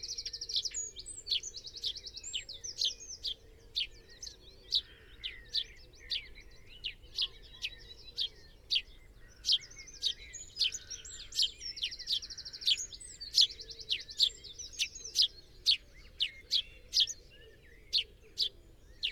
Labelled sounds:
Eurasian Tree Sparrow (Passer montanus)
- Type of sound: call